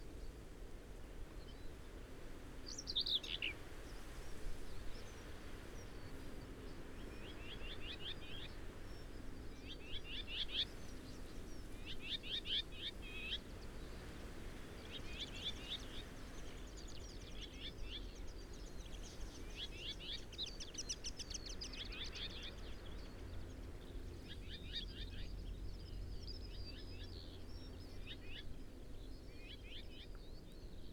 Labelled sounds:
Common Whitethroat (Curruca communis)
- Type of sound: call, song
- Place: Ryedale District (near West Lutton), North Yorkshire, England, United Kingdom
- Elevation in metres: 90
- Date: 2017-05-01 06:16
- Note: Whitethroat call ... song ... not filtered ... parabolic ... background noise